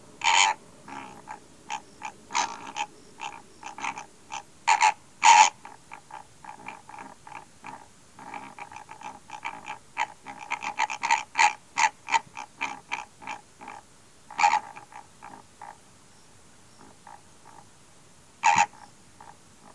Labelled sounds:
Greater Flamingo (Phoenicopterus roseus)
- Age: adult
- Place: Montsià (near Els Muntells), Tarragona, Catalunya, Spain
- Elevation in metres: 0
- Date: 2022-05-20 11:00